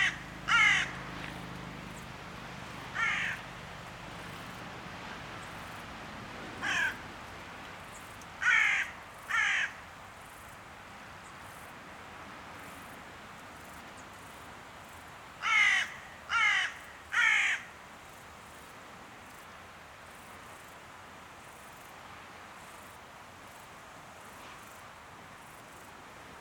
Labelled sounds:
Carrion Crow (Corvus corone)
- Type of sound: call